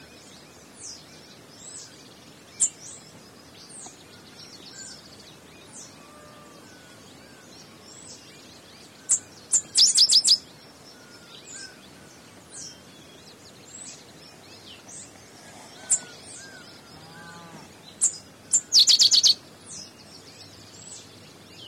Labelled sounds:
Pale-headed Brushfinch (Atlapetes pallidiceps)
- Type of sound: subsong